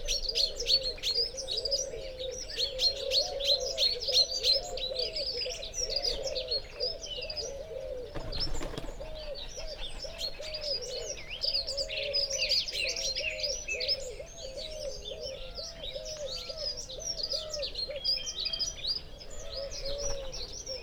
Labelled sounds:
Dunnock (Prunella modularis)